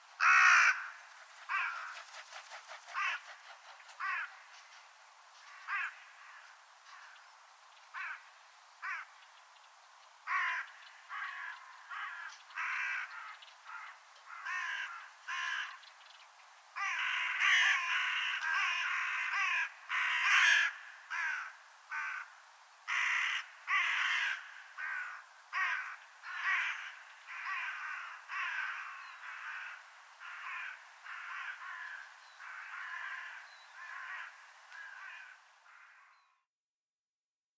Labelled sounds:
Hooded Crow (Corvus cornix)
- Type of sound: call